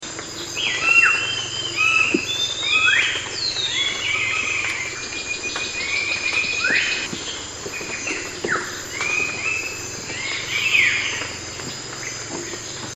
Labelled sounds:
Blue-black Kingfisher (Todiramphus nigrocyaneus)
- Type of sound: call
- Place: Jalan Korea, near Nimbokrang Village, Papua, New Guinea, Indonesia
- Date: 2009-07-13